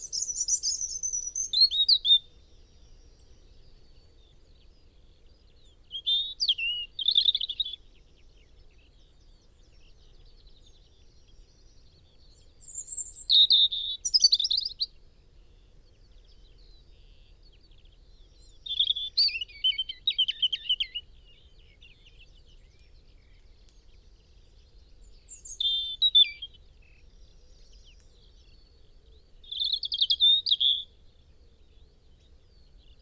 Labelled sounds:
European Robin (Erithacus rubecula)
- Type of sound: song
- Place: Ryedale District (near Helperthorpe), North Yorkshire, England, United Kingdom
- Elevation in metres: 80
- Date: 2017-07-10 06:42